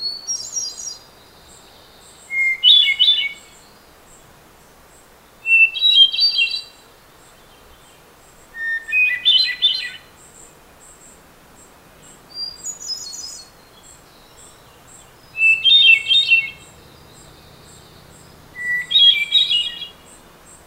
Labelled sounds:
Hermit Thrush (Catharus guttatus)
- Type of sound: song